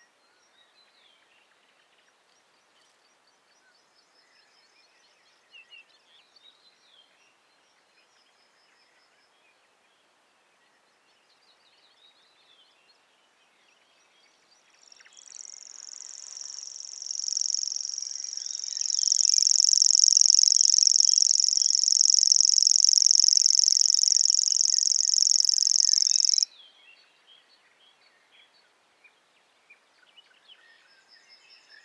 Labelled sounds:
Common Grasshopper Warbler (Locustella naevia)
- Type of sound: song